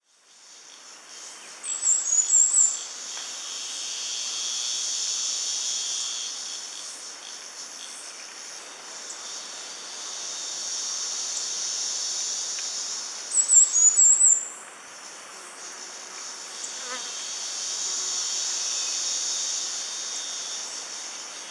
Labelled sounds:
Chestnut-crowned Warbler (Phylloscopus castaniceps)
- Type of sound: song
- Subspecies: collinsi
- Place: KM37.5 Jeep Track, Doi Inthanon National Park, Thailand
- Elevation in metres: 1700
- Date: 2021-03-26 11:04
- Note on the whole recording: Pair collecting green moss / epiphyte from large trees to build their nest in trailside bank ~1.5m above ground